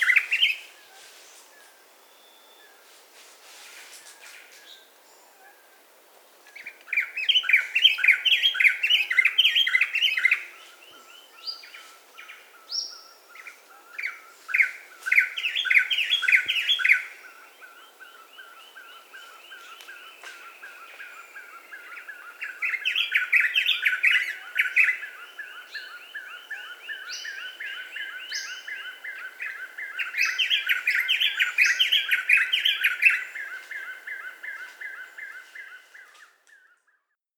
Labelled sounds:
Grey Wren (Cantorchilus griseus)
- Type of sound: song